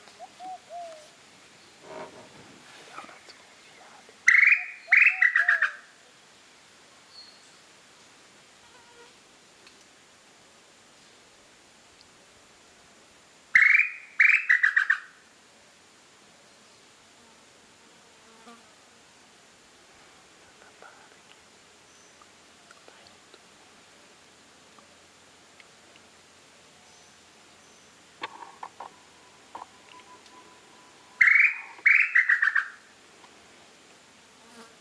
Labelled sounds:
Tataupa Tinamou (Crypturellus tataupa)
- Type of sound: song